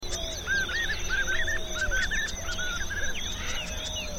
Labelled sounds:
White-eared Puffbird (Nystalus chacuru)
- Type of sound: song
- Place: Cristalina, Goiás, Brazil
- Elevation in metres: 900
- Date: 2009-09-19 07:10
- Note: Casal isolado vocalizando nas encostas dos morros que margeiam o córrego Cristal